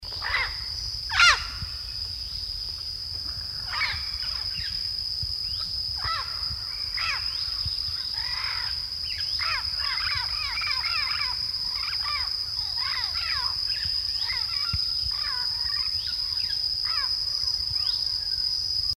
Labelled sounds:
Turquoise-fronted Amazon (Amazona aestiva)
- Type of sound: flight call
- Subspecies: xanthopteryx
- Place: Salta: Pacha K'Anchay, entrance road to PN El Rey, Argentina
- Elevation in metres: 830
- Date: 2019-01-27 08:10